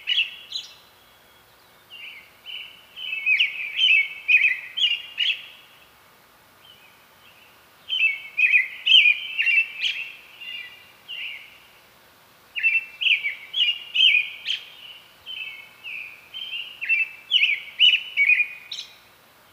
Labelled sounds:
American Robin (Turdus migratorius)
- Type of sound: dawn song